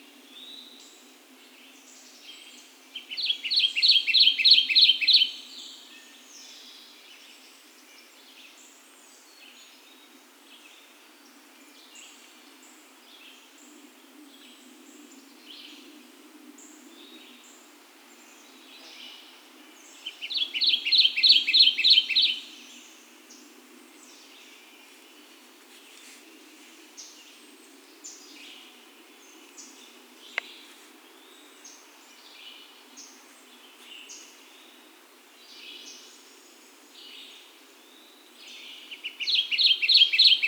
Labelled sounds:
Kentucky Warbler (Geothlypis formosa)
- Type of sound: song